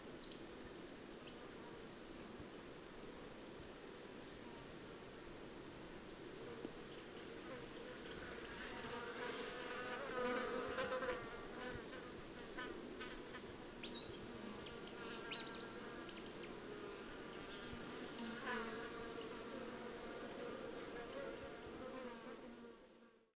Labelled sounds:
Hazel Grouse (Tetrastes bonasia)